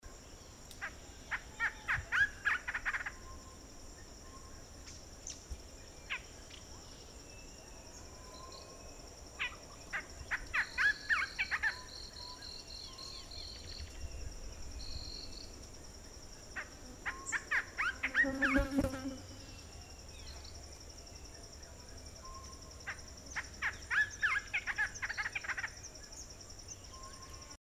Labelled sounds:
Falkenstein's Greenbul (Chlorocichla falkensteini)
- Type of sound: song
- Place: Santa Ambuleia, Angola
- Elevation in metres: 130
- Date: 2019-10-25 16:30